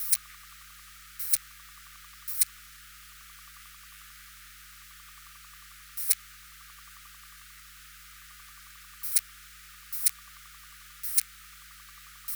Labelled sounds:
Elegant Bright Bush-cricket (Poecilimon elegans)
- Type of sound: calling song